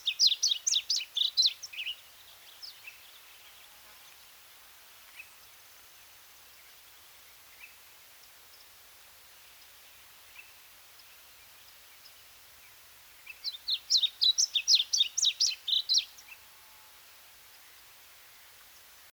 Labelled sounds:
Varied Bunting (Passerina versicolor)
- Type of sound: song